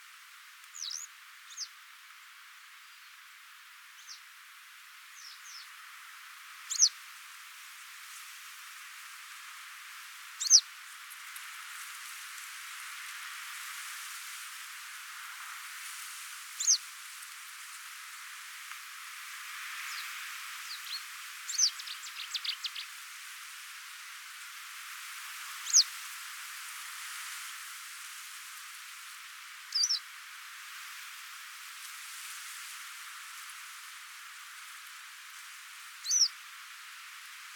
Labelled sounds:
Western Yellow Wagtail (Motacilla flava)
- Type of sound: call